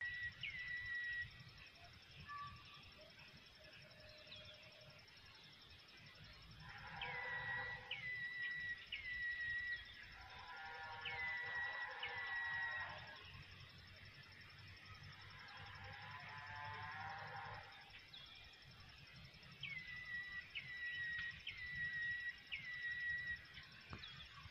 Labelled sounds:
Northern Fiscal (Lanius humeralis)
- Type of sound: song
- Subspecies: humeralis
- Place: Mandegee farm, oloitoktok, Kenya
- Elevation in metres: 1500
- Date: 2020-11-29 17:15
- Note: heard on top of a wilddate palm